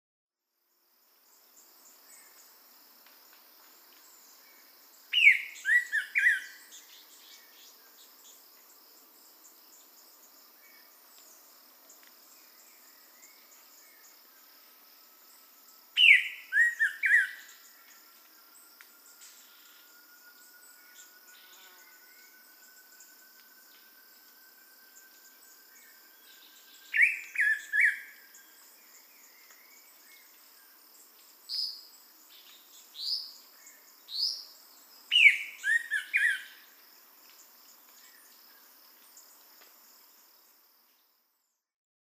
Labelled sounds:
Black-throated Grosbeak (Saltator fuliginosus)
- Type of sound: song
- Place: Paraibuna, São Paulo, Brazil
- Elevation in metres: 800
- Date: 2014-03-30 07:00